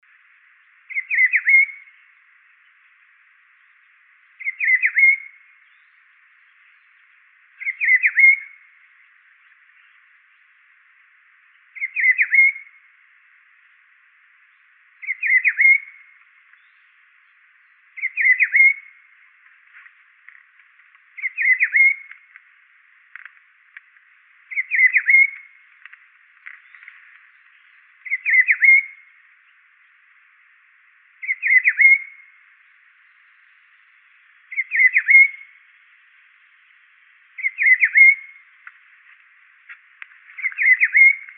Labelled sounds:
Rufous-browed Peppershrike (Cyclarhis gujanensis)
- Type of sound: call
- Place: San Antonio, Jujuy, Argentina
- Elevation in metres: 1300
- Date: 2018-02-03 12:00